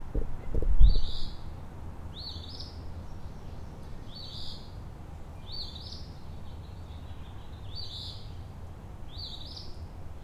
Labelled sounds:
Eastern Phoebe (Sayornis phoebe)
- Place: Hyland-Bush-Anderson Lakes Park Reserve (near Bloomington), Hennepin County, Minnesota, United States
- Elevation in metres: 260
- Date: 2021-06-01 07:00